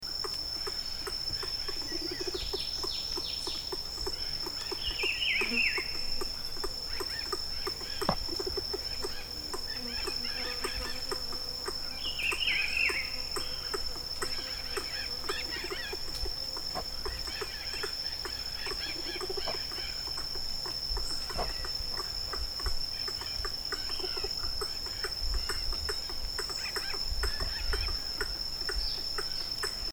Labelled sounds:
Amazonian Motmot (Momotus momota)
- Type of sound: bill snapping
- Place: Água Clara, Mato Grosso do Sul, Brazil
- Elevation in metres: 320
- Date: 2013-02-01 07:00
- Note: FNJV 30062 - Casa da Floresta